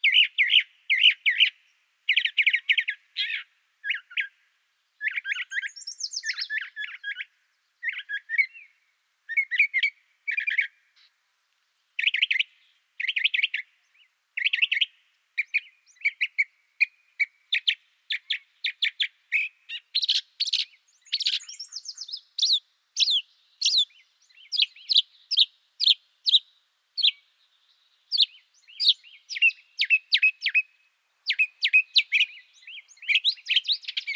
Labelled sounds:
Northern Mockingbird (Mimus polyglottos)
- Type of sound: song